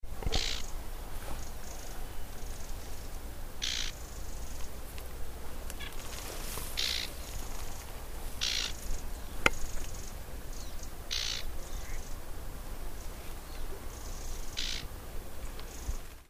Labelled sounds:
Eurasian Reed Warbler (Acrocephalus scirpaceus)
- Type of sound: call
- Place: Ham Wall RSPB reserve, Somerset, UK, United Kingdom
- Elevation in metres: 10
- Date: 2014-08-19 20:00
- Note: Bird calling gently from edge of Phragmites reedbed. Use of a little playback encouraged it to call more and clamber up, whereupon recording was made